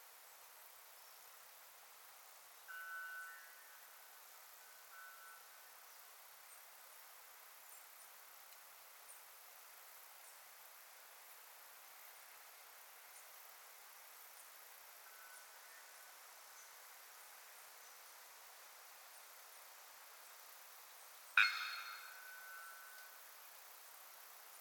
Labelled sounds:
Bearded Bellbird (Procnias averano)
- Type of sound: song